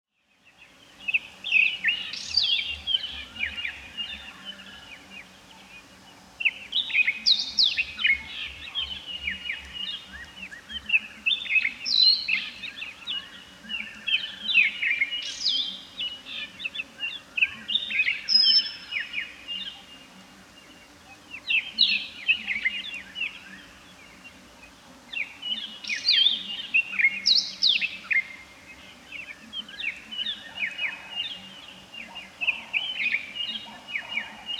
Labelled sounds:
Groundscraper Thrush (Turdus litsitsirupa)
- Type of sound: song
- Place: Kafue National Park, Zambia
- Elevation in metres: 1100
- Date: 2023-08-24 07:00